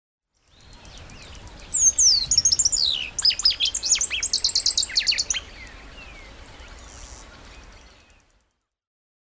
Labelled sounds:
Shiny Cowbird (Molothrus bonariensis)
- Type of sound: song
- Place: Caetité, Bahia., Brazil
- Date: 2010-11-26 7:25